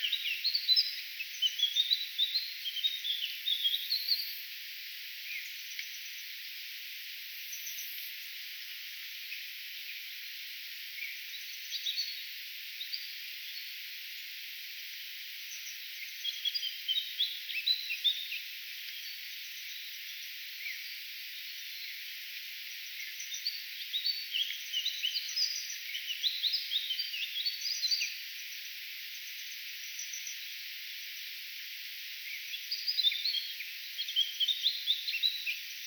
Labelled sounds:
Pemba White-eye (Zosterops vaughani)
- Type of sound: song